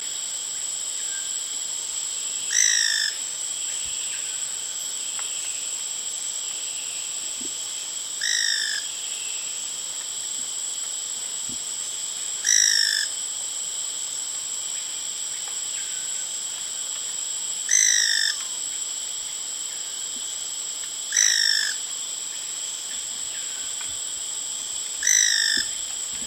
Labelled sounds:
Double-banded Pygmy Tyrant (Lophotriccus vitiosus)
- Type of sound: call, song
- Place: 'piste Armontabo', piste de Saut Maripa, Saint-Georges, French Guiana
- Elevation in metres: 90
- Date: 2019-01-26 13:00